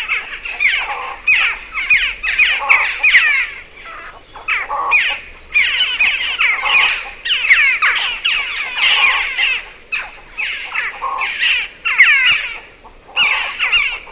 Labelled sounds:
Western Jackdaw (Coloeus monedula)